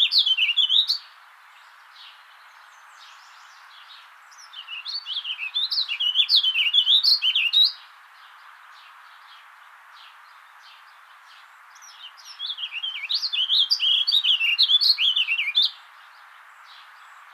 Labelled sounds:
Warbling Vireo (Vireo gilvus)